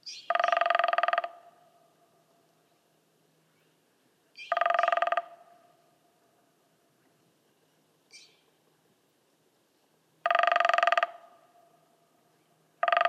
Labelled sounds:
Arizona Woodpecker (Leuconotopicus arizonae)
- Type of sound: drumming